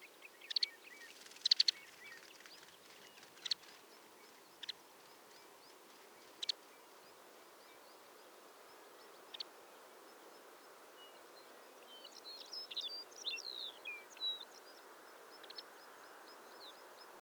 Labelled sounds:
Lapland Longspur (Calcarius lapponicus)